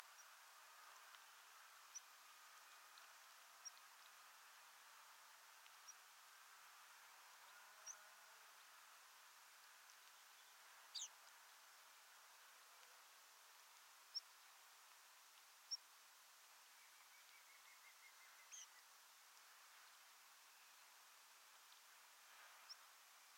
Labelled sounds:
Tree Pipit (Anthus trivialis)
- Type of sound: flight call
- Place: Albussac, Corrèze, Nouvelle-Aquitaine, France
- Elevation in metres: 500
- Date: 2021-03-25 11:40
- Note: Les deux types de cris